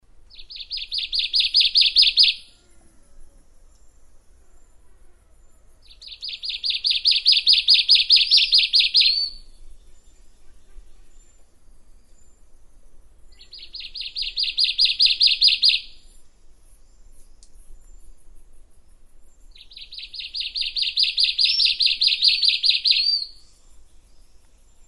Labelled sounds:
Evergreen Forest Warbler (Bradypterus lopezi)
- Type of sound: song
- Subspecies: usambarae
- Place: Taita Hills, Chawia Forest, Kenya
- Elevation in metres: 1600
- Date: 2012-01-10